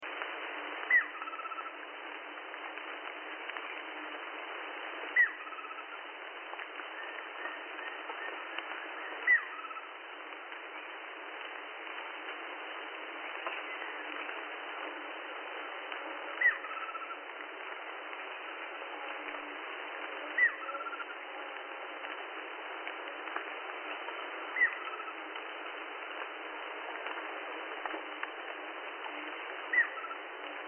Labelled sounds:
White-fronted Nunbird (Monasa morphoeus)
- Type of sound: call
- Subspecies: peruana
- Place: San Carlos del Rio Negro, Amazonas, Venezuela
- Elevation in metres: 119
- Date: 1985-04-07